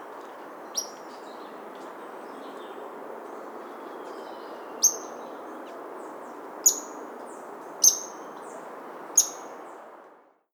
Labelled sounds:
Yellow-olive Flatbill (Tolmomyias sulphurescens)
- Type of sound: call
- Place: Metropolitan Park, Panama city, Panama
- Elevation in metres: 100
- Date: 2019-01-25 09:30